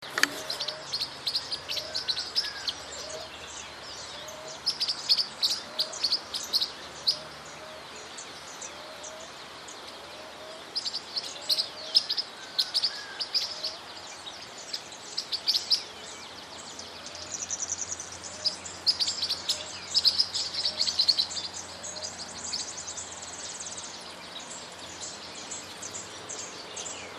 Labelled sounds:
Pacific Parrotlet (Forpus coelestis)
- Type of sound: song
- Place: Urcuqui, Provincia de Imbabura, Ecuador
- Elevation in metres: 2200
- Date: 2018-05-31 7:30